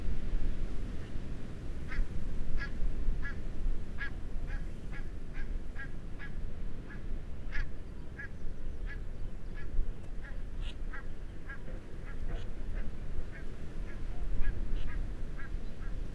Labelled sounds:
Barnacle Goose (Branta leucopsis)
- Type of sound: call, flight call
- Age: adult
- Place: Ruthwell, Dumfries and Galloway, Scotland, United Kingdom
- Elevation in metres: 10
- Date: 2022-02-03 07:31